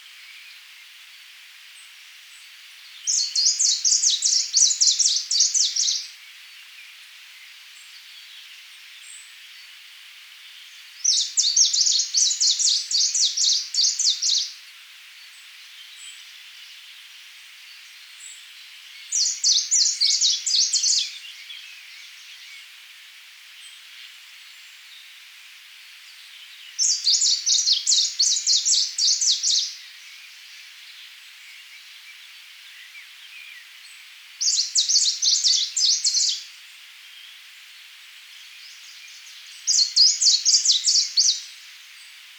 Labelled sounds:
Green Warbler (Phylloscopus nitidus)
- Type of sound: song